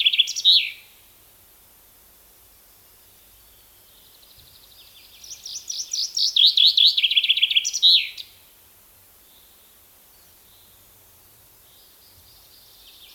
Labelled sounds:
Common Chaffinch (Fringilla coelebs)
- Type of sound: song